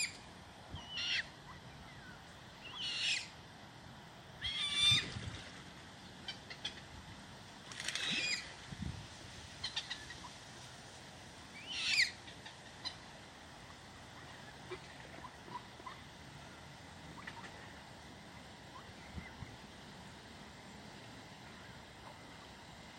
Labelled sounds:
Eurasian Coot (Fulica atra)